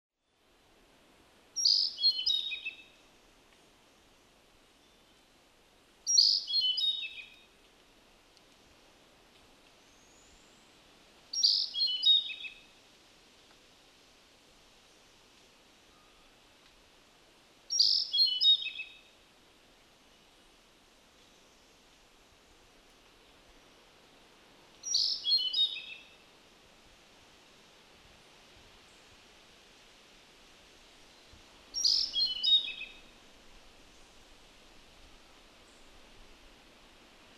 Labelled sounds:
Black-headed Nightingale-Thrush (Catharus mexicanus)
- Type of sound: song
- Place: Reserva Curi-Cancha, Puntarenas, Costa Rica
- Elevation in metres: 1480
- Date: 2016-07-30 11:12
- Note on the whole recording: Singing from a perch in fairly open understory of tall forest